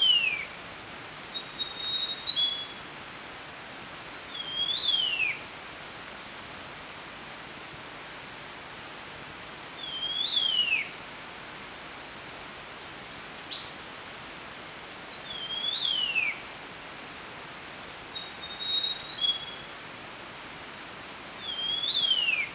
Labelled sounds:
Sunda Bush Warbler (Horornis vulcanius)
- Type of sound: song